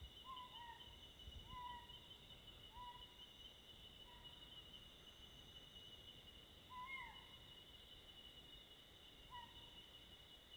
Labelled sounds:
Sao Tome Scops Owl (Otus hartlaubi)